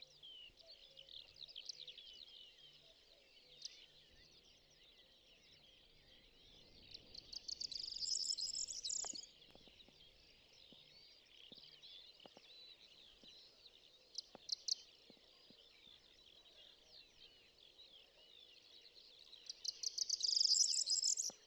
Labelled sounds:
Corn Bunting (Emberiza calandra)
- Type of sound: song